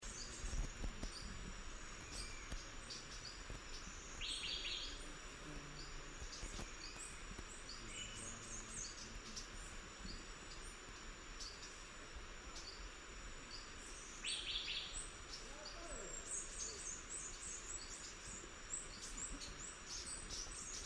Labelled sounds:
Dusky-faced Tanager (Mitrospingus cassinii)
- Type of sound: song
- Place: Colombia El canon del Rio Claro, Antioquia, Colombia
- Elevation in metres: 300
- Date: 2012-09-08 05:45